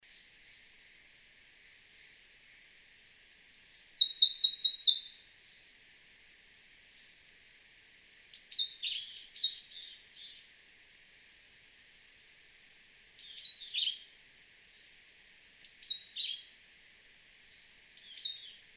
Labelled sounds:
Claudia's Leaf Warbler (Phylloscopus claudiae)
- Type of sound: song
- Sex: male
- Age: adult
- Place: Wuling Shan Nature Reserve, Hebei Province, China
- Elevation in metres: 1700
- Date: 2019-08-18 06:00